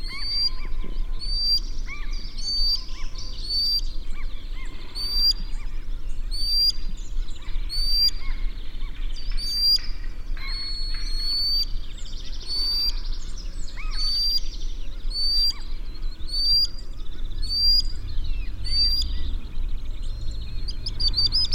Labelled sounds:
Common Sandpiper (Actitis hypoleucos)